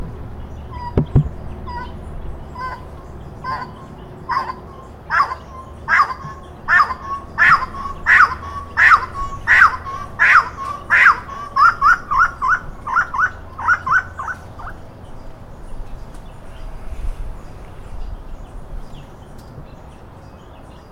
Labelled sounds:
Long-tailed Wood Partridge (Dendrortyx macroura)
- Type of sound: song
- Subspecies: griseipectus
- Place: La Cima, DF. Tlalpan (near Parres), Ciudad de México, Mexico
- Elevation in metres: 3100
- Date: 2022-01-21 12:07